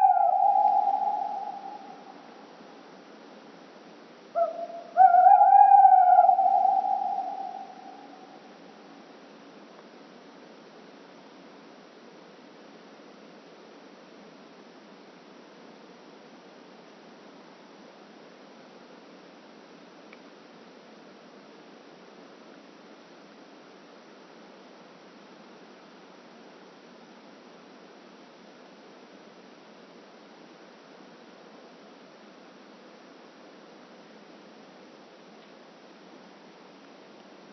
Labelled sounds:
Tawny Owl (Strix aluco)
- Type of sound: song